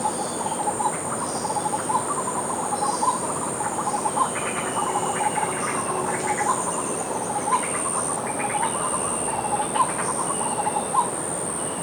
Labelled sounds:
White-breasted Waterhen (Amaurornis phoenicurus)
- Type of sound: song